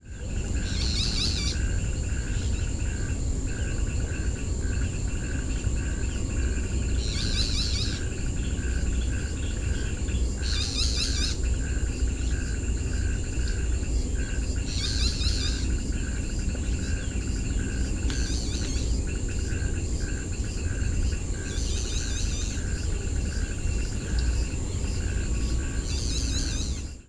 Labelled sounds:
Boat-billed Flycatcher (Megarynchus pitangua)
- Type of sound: song
- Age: adult
- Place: Salto del Guairá, Canindeyú Department, Paraguay
- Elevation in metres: 240
- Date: 2023-11-10 17:30